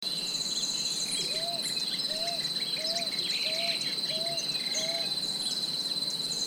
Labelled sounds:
Picui Ground Dove (Columbina picui)
- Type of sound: song
- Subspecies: strepitans
- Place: Sapucaieira- Eunápolis, Bahia, Brazil
- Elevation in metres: 160
- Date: 2014-09-21 07:00
- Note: FCF01302 - Fonoteca Casa da Floresta